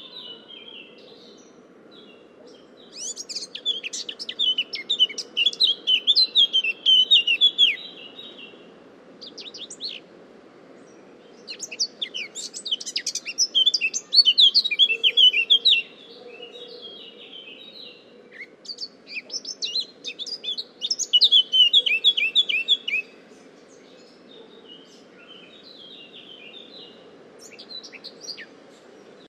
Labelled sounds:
Eurasian Blackcap (Sylvia atricapilla)
- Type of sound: song